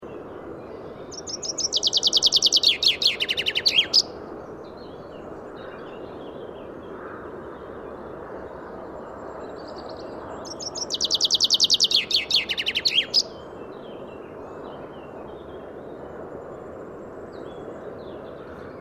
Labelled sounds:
Common Chaffinch (Fringilla coelebs)
- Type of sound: song
- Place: Serrat de Muixerigues, El Bruc, Catalunya, Spain
- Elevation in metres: 480
- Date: 2015-06-07 08:49